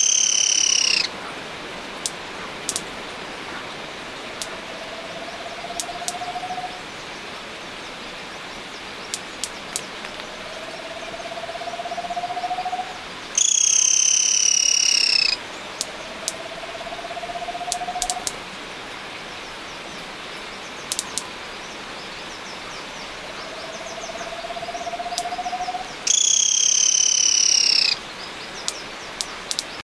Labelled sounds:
Rufous-headed Pygmy Tyrant (Pseudotriccus ruficeps)